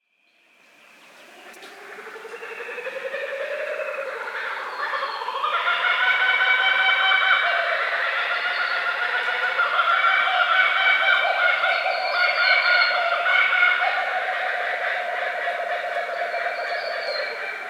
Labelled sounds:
Laughing Kookaburra (Dacelo novaeguineae)
- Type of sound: song
- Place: Old Mill Dam, Dryandra Woodland, Western Australia, Australia
- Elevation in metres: 320
- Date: 2017-07-25 06:30